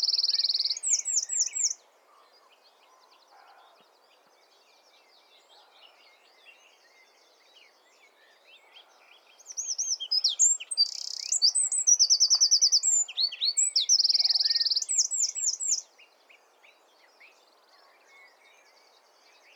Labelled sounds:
Eurasian Wren (Troglodytes troglodytes)
- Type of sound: song